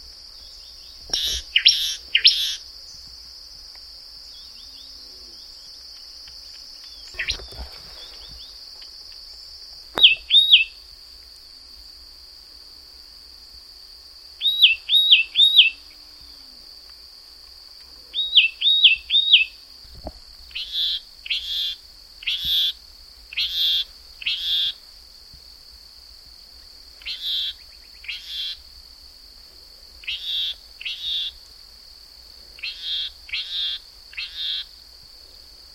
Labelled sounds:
Broad-billed Flycatcher (Myiagra ruficollis)
- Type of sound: call, song
- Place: Sumba - forest patch km 51, Indonesia
- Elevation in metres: 650
- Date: 2015-07-08 09:00